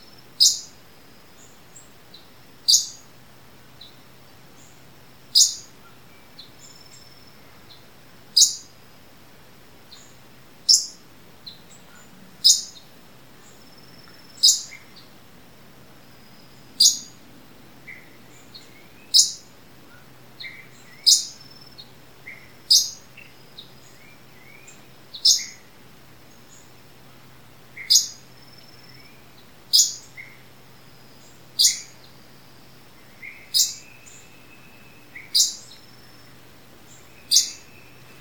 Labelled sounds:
Yellow-lored Tody-Flycatcher (Todirostrum poliocephalum)
- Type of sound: call